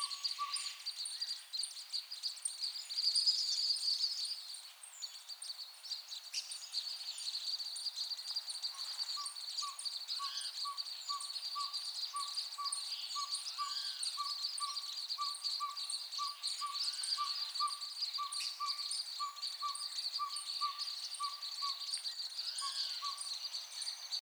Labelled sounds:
Mountain Pygmy Owl (Glaucidium gnoma)
- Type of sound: call